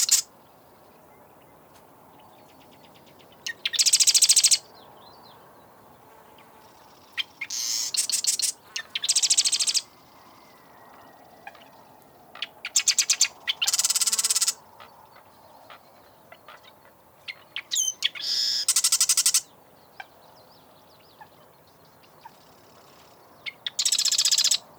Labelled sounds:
Marsh Wren (Cistothorus palustris)
- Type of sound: song